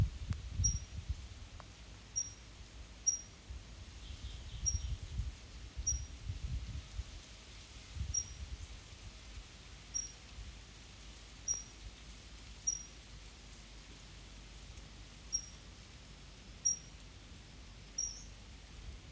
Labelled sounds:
Pale-legged Leaf Warbler (Phylloscopus tenellipes)
- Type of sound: call
- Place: Haikou, Hainan, China
- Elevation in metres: 20
- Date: 2023-11-19 13:00